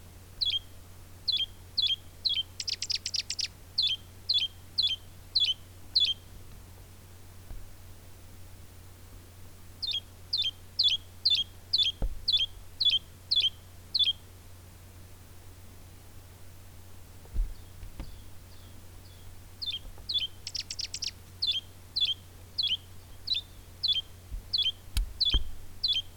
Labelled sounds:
Black-hooded Sierra Finch (Phrygilus atriceps)
- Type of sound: song